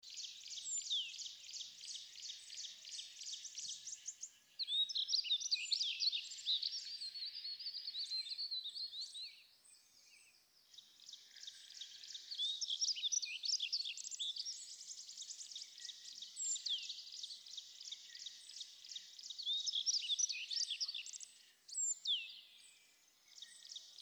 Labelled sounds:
Yellow-throated Bunting (Emberiza elegans)
- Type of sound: song
- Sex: male
- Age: adult
- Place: 酒壶坪, Hubei Province Shen Nongjia NR, China
- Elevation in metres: 2000
- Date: 2023-05-13 06:37